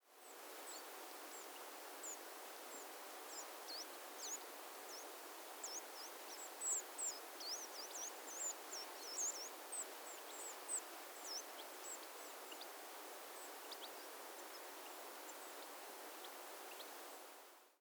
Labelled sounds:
Coal Tit (Periparus ater)
- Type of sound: flight call
- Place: Gäfner Höhe, Laterns, Vorarlberg, Austria
- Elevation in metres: 1800
- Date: 2021-10-20 10:45
- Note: mountain pass, 1790m asl, "DayMig", small flock (with at least 1x Parus major) flying over